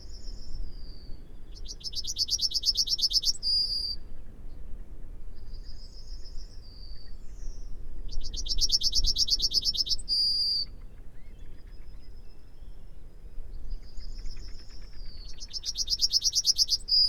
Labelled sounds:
Yellowhammer (Emberiza citrinella)
- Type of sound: song